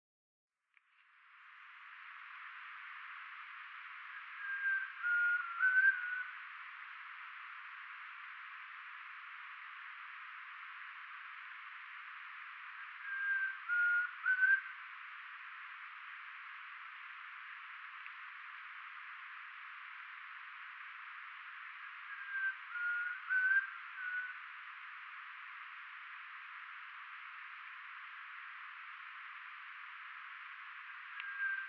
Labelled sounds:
Chestnut-crowned Antpitta (Grallaria ruficapilla)
- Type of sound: song
- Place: Colombia/Tolima/Ibague/Ambala parte Alta, Colombia
- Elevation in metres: 2350
- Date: 2007-08-28 17:20